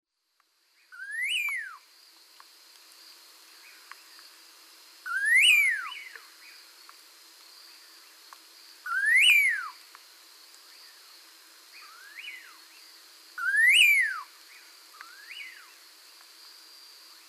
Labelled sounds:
Pauraque (Nyctidromus albicollis)
- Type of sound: song
- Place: Colima, Cuscatlan, El Salvador
- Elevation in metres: 260
- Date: 2013-03-26 20:30